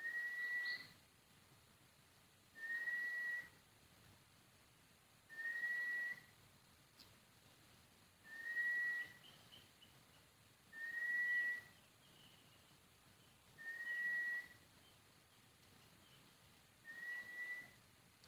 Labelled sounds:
Bicolored Antpitta (Grallaria rufocinerea)
- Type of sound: song